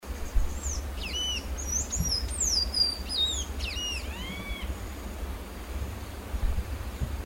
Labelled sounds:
Sayaca Tanager (Thraupis sayaca)
- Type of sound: song, single song
- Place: Porto Ferreira, São Paulo, Brazil
- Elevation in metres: 600
- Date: 2010-11-10 11:00